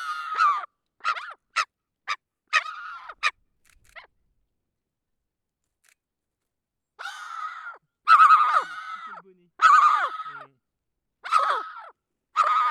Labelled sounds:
Brown Skua (Stercorarius antarcticus)